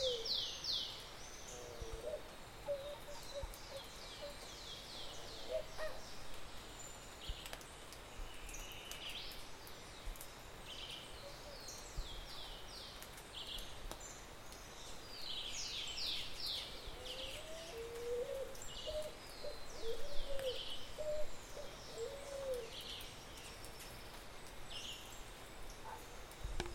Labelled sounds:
Picazuro Pigeon (Patagioenas picazuro)
- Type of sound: song